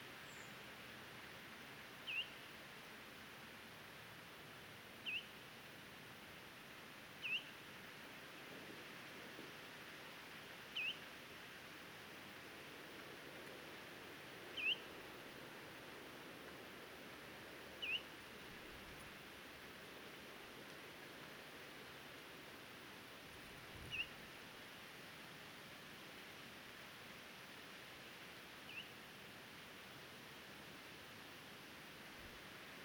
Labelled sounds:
Spotted Redshank (Tringa erythropus)